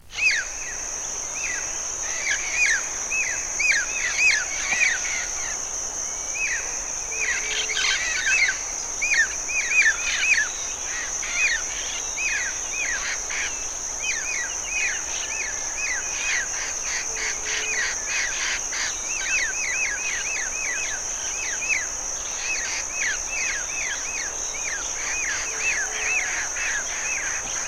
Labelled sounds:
Red-crowned Amazon (Amazona viridigenalis)
- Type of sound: call
- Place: El Salto area, San Luis Potosí, Mexico
- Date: 2000-06-07 07:00
- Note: ID certainty 90%. (Archiv. tape 104 side B track 37 seq. A)